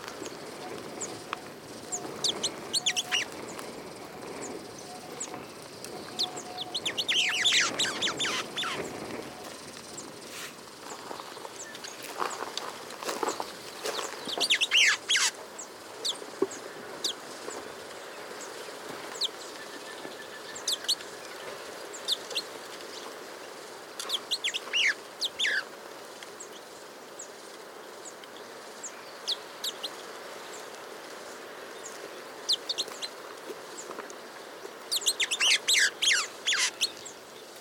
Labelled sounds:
Yellow Cardinal (Gubernatrix cristata)